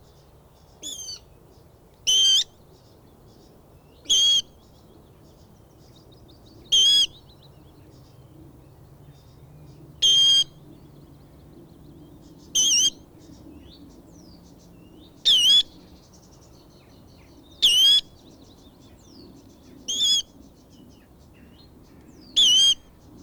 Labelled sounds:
Water Rail (Rallus aquaticus)